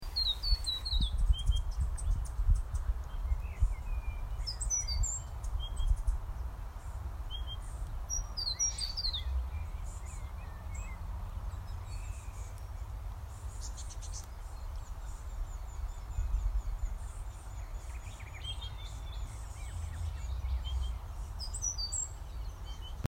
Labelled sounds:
Scarlet Myzomela (Myzomela sanguinolenta)
- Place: Langwarrin, City of Frankston, Victoria, Australia
- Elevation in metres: 90
- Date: 2017-11-04 16:56
- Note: This was recorded during a well-document influx of Scarlet myzomela to the Mornington Peninsula and other parts of Victoria